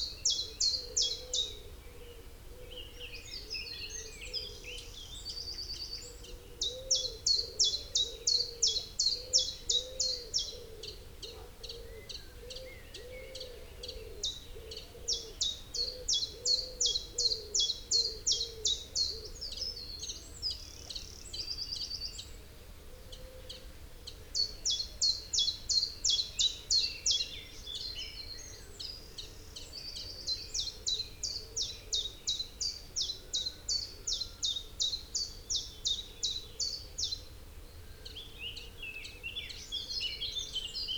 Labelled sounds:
Common Chiffchaff (Phylloscopus collybita)
- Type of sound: song